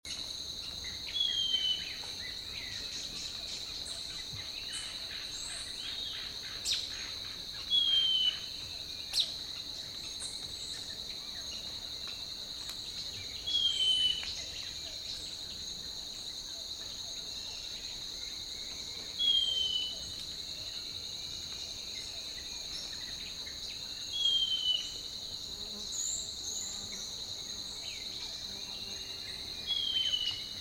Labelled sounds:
Collared Gnatwren (Microbates collaris)